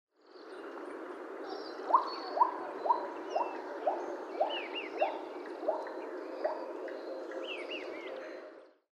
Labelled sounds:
Black-throated Huet-huet (Pteroptochos tarnii)
- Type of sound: call
- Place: PN Puyehue-Aguas Calientes, X Región, Chile
- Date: 2018-12-03 06:00